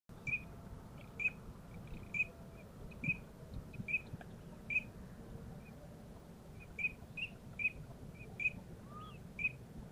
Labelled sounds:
Eurasian Teal (Anas crecca)
- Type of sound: call
- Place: Oder-Spree (near Storkow (Mark)), Brandenburg, Germany
- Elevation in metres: 30
- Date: 2018-04-06 04:59